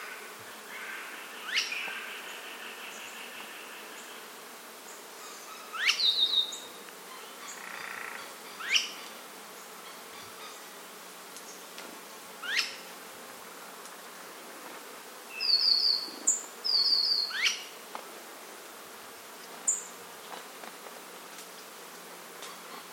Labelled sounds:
Nutting's Flycatcher (Myiarchus nuttingi)
- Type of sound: call